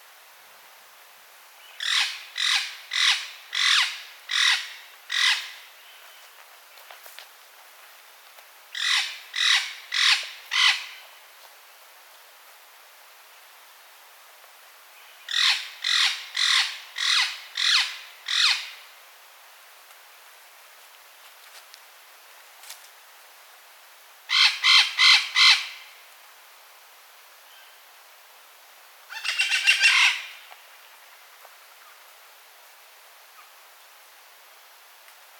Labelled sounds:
Hispaniolan Amazon (Amazona ventralis)
- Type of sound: call